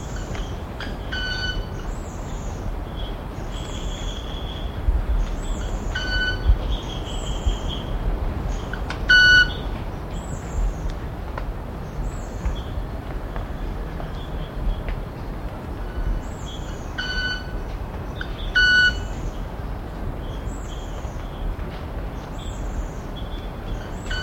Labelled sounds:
Club-winged Manakin (Machaeropterus deliciosus)